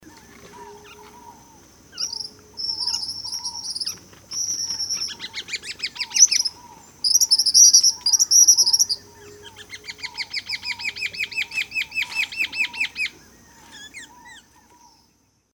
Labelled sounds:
Green-backed Becard (Pachyramphus viridis)
- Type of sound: song
- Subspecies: viridis
- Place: Januária, Minas Gerais, Brazil
- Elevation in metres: 550
- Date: 2002-02-10 09:39
- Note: Road along left bank of Rio São Francisco. Riparian thickets and farmland. Probably a male